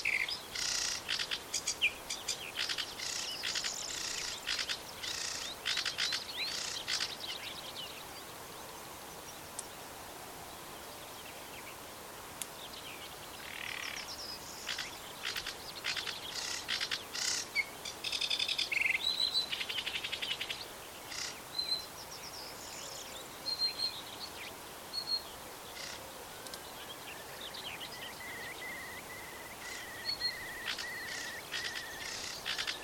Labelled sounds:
Sedge Warbler (Acrocephalus schoenobaenus)
- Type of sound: song